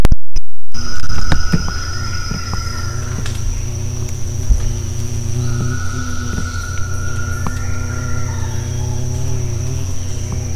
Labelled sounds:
Variegated Tinamou (Crypturellus variegatus)
- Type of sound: call
- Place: Los Amigos research station, Peru
- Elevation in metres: 350
- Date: 2006-08-20 06:00
- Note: Bird not seen but was recorded from fairly close range where a variegated tinamou had just been singing. Certainty: 90%. Habitat: Terra Firme. Weather: Clear, humid. Perch height: ?m. Distance to observer: >60 m. Id-ed by: Voice. Sex of main vocalizer: ?. Number vocalizing: 1